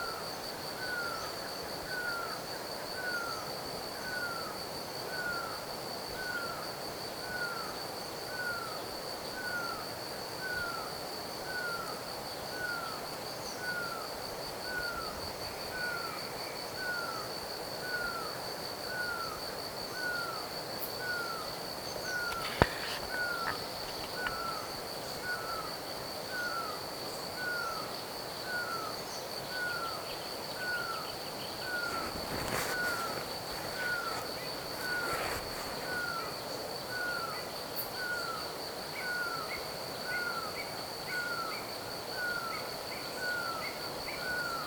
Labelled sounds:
Great Barbet (Psilopogon virens)
- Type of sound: song